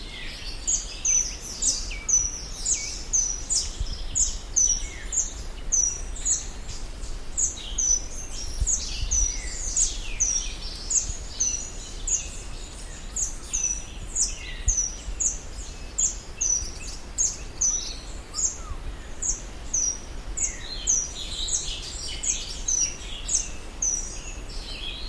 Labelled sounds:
Scale-throated Hermit (Phaethornis eurynome)
- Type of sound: song
- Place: Ilhabela, São Paulo, Brazil
- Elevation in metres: 190
- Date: 2012-09-08 08:30